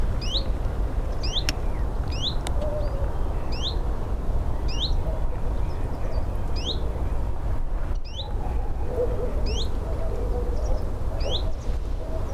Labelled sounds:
Common Chiffchaff (Phylloscopus collybita)
- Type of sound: call
- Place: Réserve Naturelle Du Haut Geer (near Geer), Liège, Wallonie, Belgium
- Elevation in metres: 130
- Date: 2022-04-26 16:30